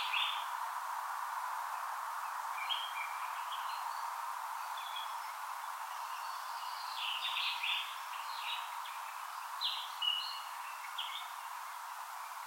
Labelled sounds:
Eurasian Blackcap (Sylvia atricapilla)
- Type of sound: song